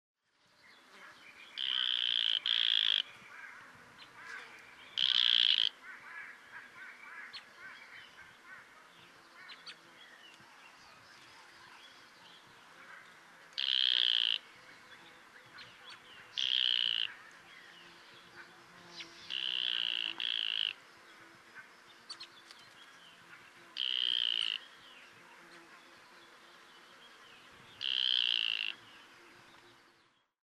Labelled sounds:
White-crested Helmetshrike (Prionops plumatus)
- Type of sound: call
- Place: South of Yabello, Ethiopia
- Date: 2015-12-15 16:30